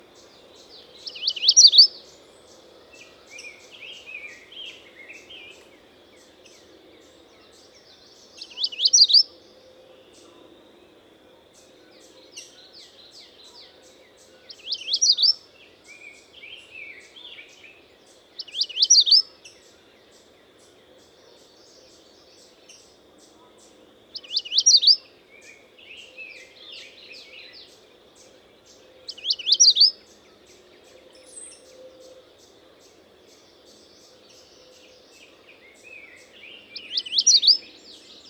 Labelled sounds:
Magnolia Warbler (Setophaga magnolia)
- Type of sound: song
- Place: Vernon Marsh, Waukesha County, Wisconsin, United States
- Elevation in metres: 237
- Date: 2010-05-15 08:00